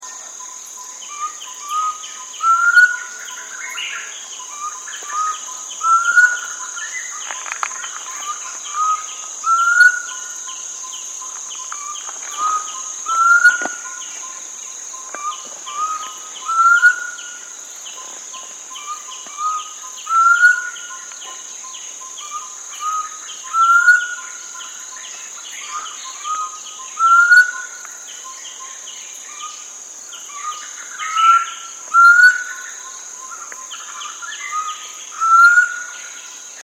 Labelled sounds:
Black Cuckoo (Cuculus clamosus)
- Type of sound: song
- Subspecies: gabonensis
- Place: The Neck, Bwindi NP, Kinkiizi, Kanungu, Western Region, Uganda
- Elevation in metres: 1500
- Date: 2014-01-21